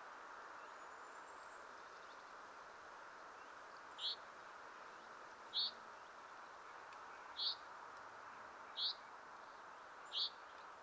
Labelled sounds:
Common Chaffinch (Fringilla coelebs)